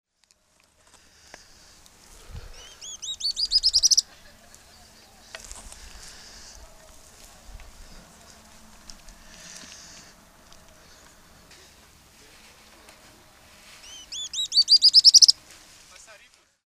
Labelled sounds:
Rusty-fronted Canastero (Asthenes ottonis)
- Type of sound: song
- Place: Lake Huacarpay, Cusco, Peru
- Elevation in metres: 2500
- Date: 2011-11-10 9:00